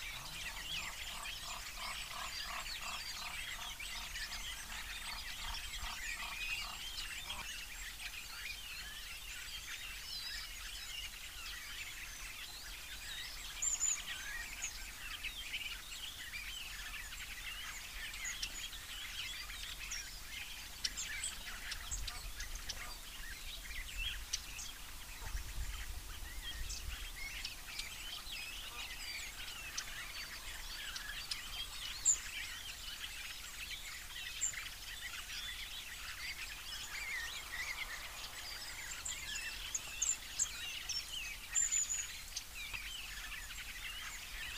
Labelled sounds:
Redwing (Turdus iliacus)